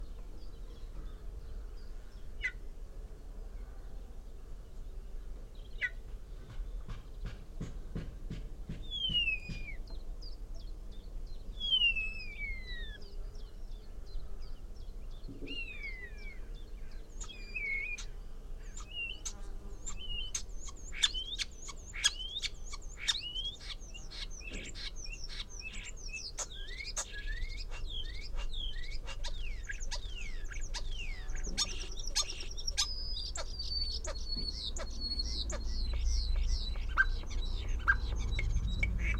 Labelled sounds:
Common Starling (Sturnus vulgaris)
- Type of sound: mimicry/imitation, song
- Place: Ireland (near Buttevant), Cork, County Cork, Ireland
- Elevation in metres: 90
- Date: 2021-04-14 10:00
- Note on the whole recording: Mimicry of golden plover, etc